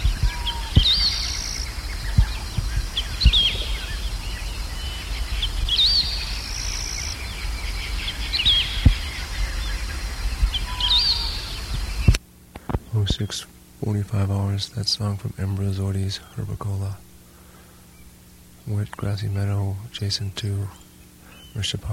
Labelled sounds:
Wedge-tailed Grass Finch (Emberizoides herbicola)
- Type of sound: song